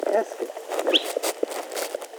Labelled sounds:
Spotted Crake (Porzana porzana)
- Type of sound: call
- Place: Saint-Martin-de-Crau, Bouches-du-Rhône, Provence-Alpes-Côte d'Azur, France
- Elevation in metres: 30
- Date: 2021-03-07 11:30
- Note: Hi, Ok for Porzana porzana ? Thanks